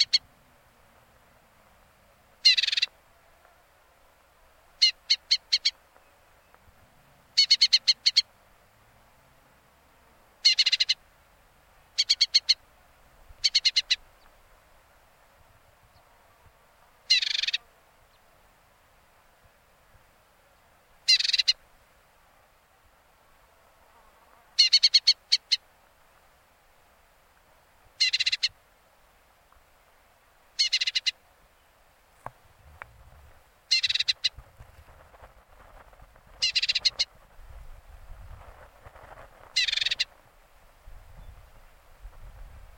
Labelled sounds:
Asian Desert Warbler (Curruca nana)